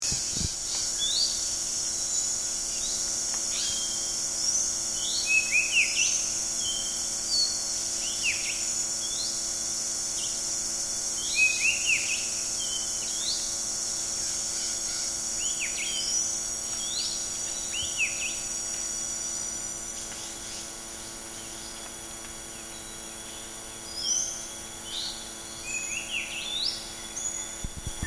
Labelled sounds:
Yellow-bellied Whistler (Pachycephala philippinensis)
- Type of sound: song
- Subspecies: apoensis
- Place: Mindanao; Zamboanga, Pasonanca Watershed Reserve, Cabonegro, Philippines
- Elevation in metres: 650
- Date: 2009-12-10
- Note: Previously published on AVoCet as AV10957. Certainty: 100%. ID determined by: not specifically indicated; recordist normally sees birds recorded and indicates if any question. GPS: estimate from Google Earth